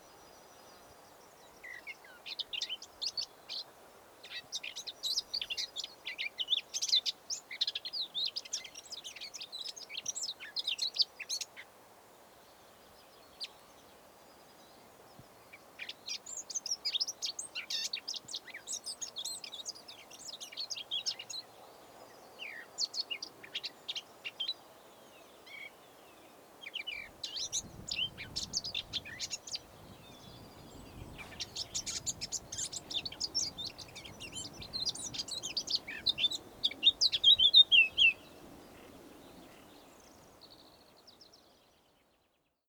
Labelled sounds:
Eurasian Blackcap (Sylvia atricapilla)
- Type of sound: song